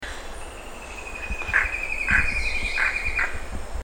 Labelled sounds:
Spotted Woodcreeper (Xiphorhynchus erythropygius)
- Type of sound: song
- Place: Pichincha, Ecuador
- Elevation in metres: 170
- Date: 2014-07-02 13:00